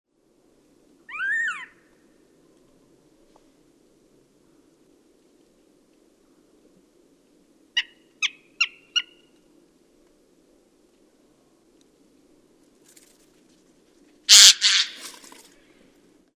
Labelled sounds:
Eurasian Jay (Garrulus glandarius)
- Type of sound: call
- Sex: male
- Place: Gmina Leoncin (near Stare Polesie), nowodworski, mazowieckie, Poland
- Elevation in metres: 70
- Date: 2016-03-30 14:00
- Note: Male of Jay on the beginning calling with call of female Goshawk begging call for food